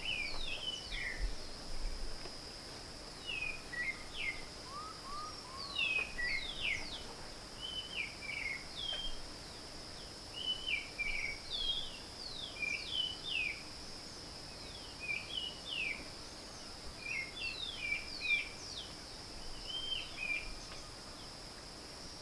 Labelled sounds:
Great Thrush (Turdus fuscater)